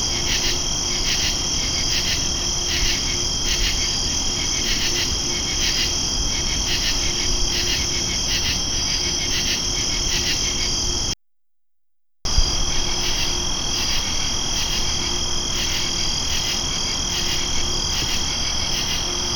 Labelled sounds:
Pine Tree Cricket (Oecanthus pini)
- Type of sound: calling song